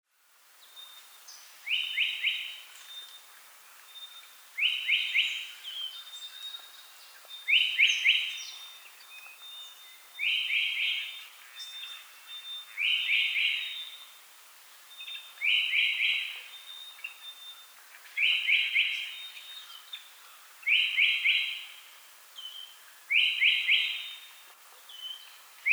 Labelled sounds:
Dusky Long-tailed Cuckoo (Cercococcyx mechowi)
- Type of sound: song
- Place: Budongo Forest, Uganda
- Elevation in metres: 1100
- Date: 2015-03-13 08:56